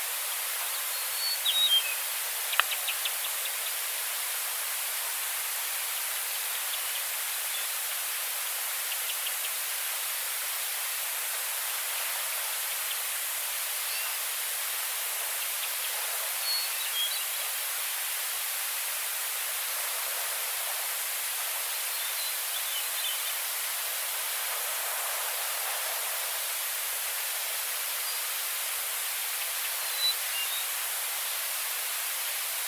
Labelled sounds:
Hermit Thrush (Catharus guttatus)